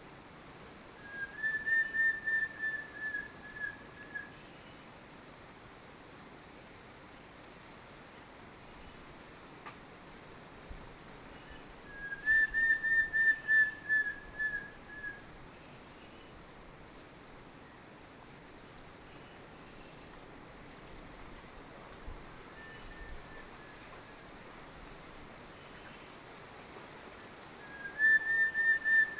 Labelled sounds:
Streak-chested Antpitta (Hylopezus perspicillatus)
- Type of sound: song